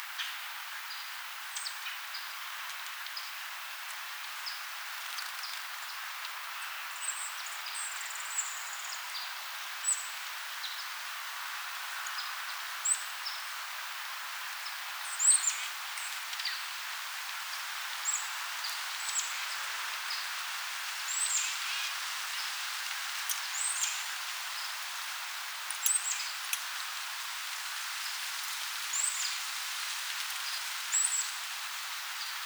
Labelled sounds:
Dark-eyed Junco (Junco hyemalis)
- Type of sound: call
- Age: adult
- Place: 426 Heritage Drive, Luray, Page County, Virginia, United States
- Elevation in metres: 300
- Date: 2024-01-25 15:07